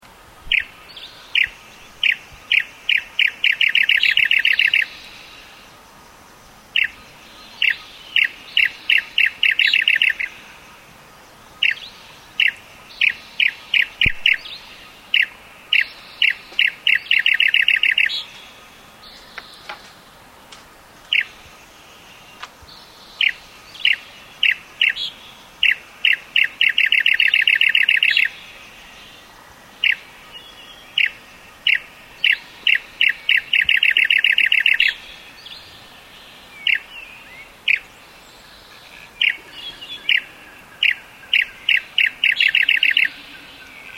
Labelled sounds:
Little Rush Warbler (Bradypterus baboecala)
- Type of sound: Song & wing beats
- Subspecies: baboecala
- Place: Bathurst, South Africa
- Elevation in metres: 200
- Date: 2010-09-09 8:07